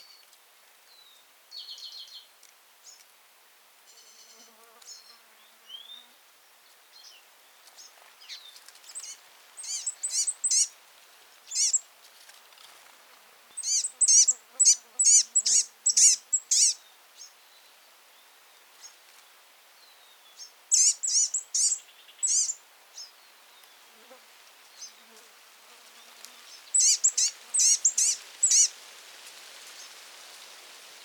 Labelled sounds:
Blue-grey Gnatcatcher (Polioptila caerulea)
- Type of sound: call